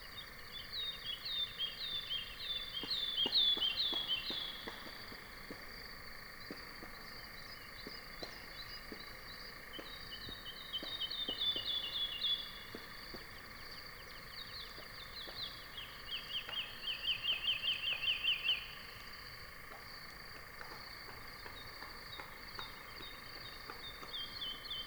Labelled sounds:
European Nightjar (Caprimulgus europaeus)